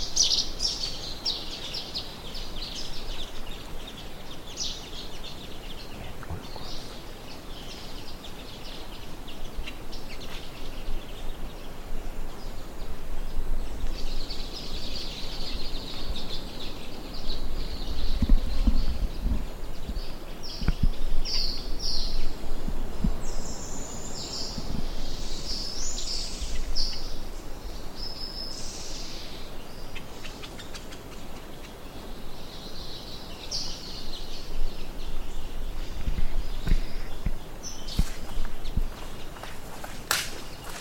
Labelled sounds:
Sao Tome White-eye (Zosterops feae)
- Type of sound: call